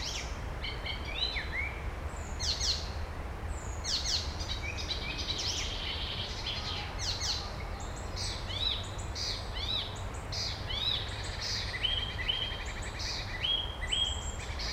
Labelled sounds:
Icterine Warbler (Hippolais icterina)